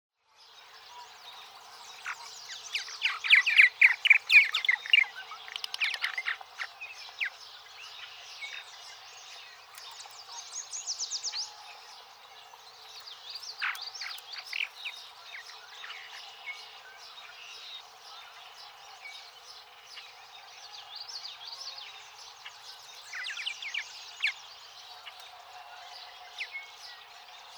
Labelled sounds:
Purple Martin (Progne subis)
- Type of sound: song
- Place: Magee Marsh, Ohio, United States
- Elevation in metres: 170
- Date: 2012-05-11 07:38
- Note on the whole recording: flock on Purple Martin house